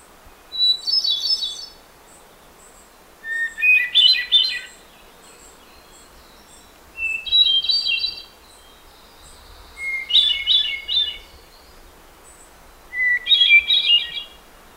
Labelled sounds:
Hermit Thrush (Catharus guttatus)
- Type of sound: song